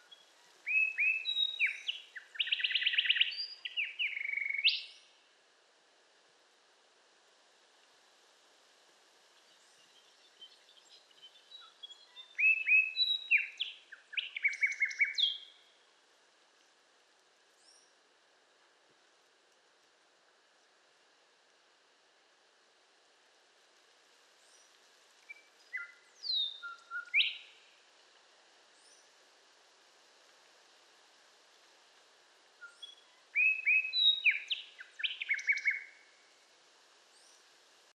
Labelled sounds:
Sinaloa Wren (Thryophilus sinaloa)
- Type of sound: song